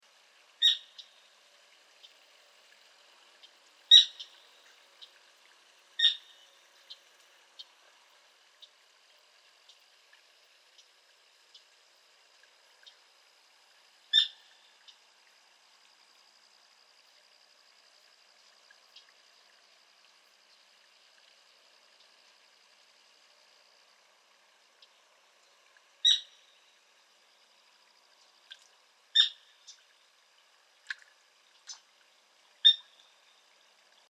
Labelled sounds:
Sora (Porzana carolina)
- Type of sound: call
- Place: San Bernardino National Wildlife Refuge, Cochise County, Arizona, United States
- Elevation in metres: 1100
- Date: 2019-09-29 07:16
- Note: not seen; keek calls from inside a reedbed